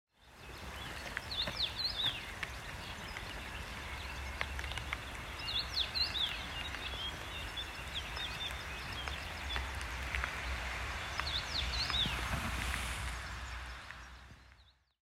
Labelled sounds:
Common Rosefinch (Carpodacus erythrinus)
- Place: Ammerseepfad (near Pähl), Oberbayern, Bayern, Germany
- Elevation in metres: 550
- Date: 2023-06-23 12:30
- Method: in the hand